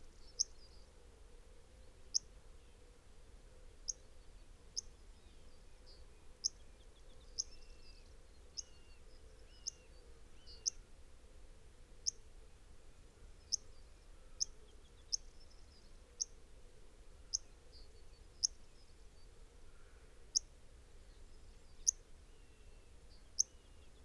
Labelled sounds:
Corn Bunting (Emberiza calandra)
- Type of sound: call